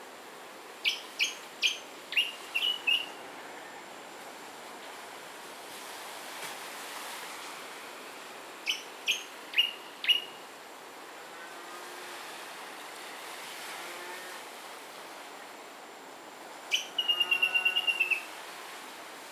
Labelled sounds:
Grey-eared Honeyeater (Lichmera incana)
- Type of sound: song